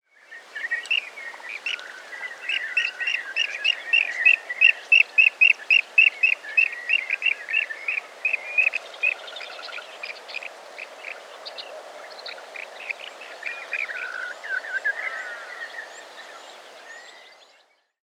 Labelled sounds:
Rainbow Bee-eater (Merops ornatus)
- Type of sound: flight call
- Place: Paroo Darling National Park, New South Wales, Australia
- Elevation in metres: 120
- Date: 2021-10-03 08:00